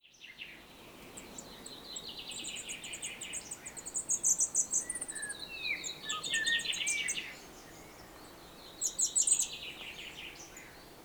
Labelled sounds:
Goldcrest (Regulus regulus)
- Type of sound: call
- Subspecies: azoricus
- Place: Azores, Portugal
- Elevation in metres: 500
- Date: 2015-07-04 15:00